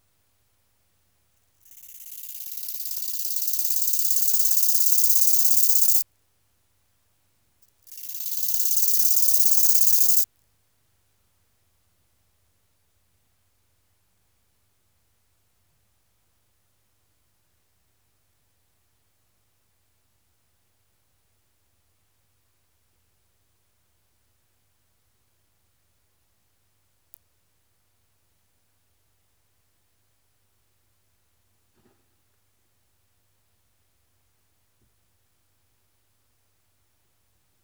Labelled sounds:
Chorthippus biguttulus
- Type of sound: calling song